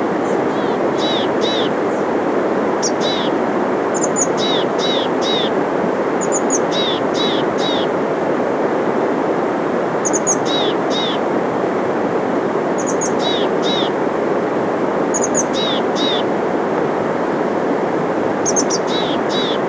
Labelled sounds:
Grey-headed Chickadee (Poecile cinctus)
- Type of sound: call